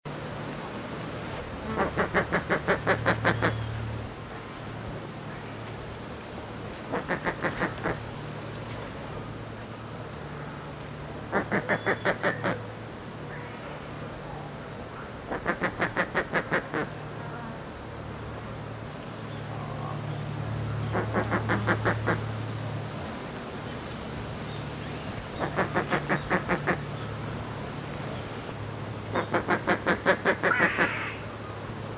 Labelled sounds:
Roseate Spoonbill (Platalea ajaja)
- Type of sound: call, wing sound
- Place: Rio Pixaim, Poconé, Mato Grosso, Brazil
- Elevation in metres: 120
- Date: 2004-07-10 10:50